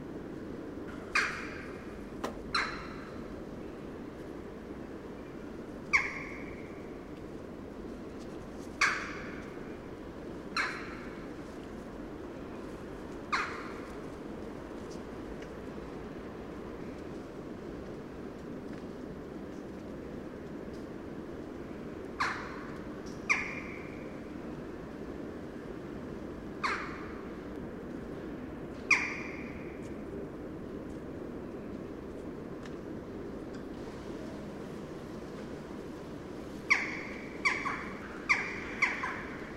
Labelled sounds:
Western Jackdaw (Coloeus monedula)
- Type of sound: call